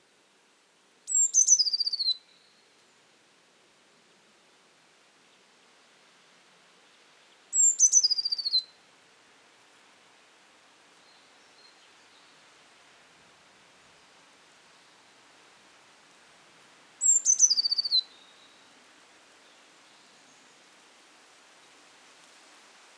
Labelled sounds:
Eurasian Blue Tit (Cyanistes caeruleus)
- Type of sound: song